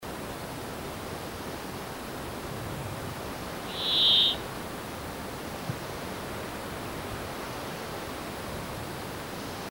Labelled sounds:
Brambling (Fringilla montifringilla)
- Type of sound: song
- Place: Pyhäkero, Finland
- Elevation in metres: 400
- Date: 1982-07-09